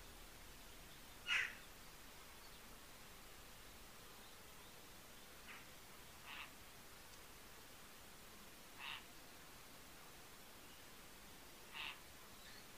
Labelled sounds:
Lesser Kestrel (Falco naumanni)